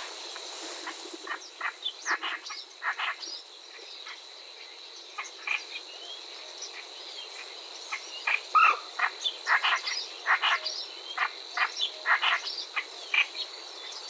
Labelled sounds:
Clamorous Reed Warbler (Acrocephalus stentoreus)
- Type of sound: song